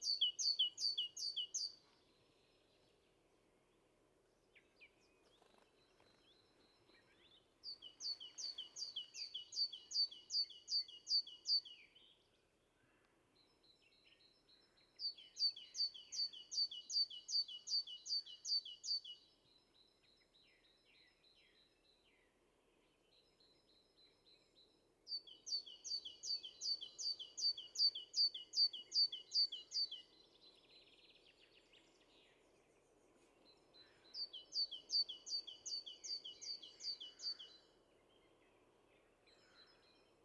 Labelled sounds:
Great Tit (Parus major)
- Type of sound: song